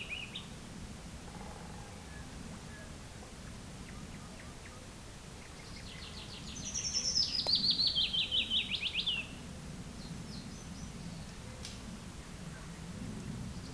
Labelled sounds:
Willow Warbler (Phylloscopus trochilus)
- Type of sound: song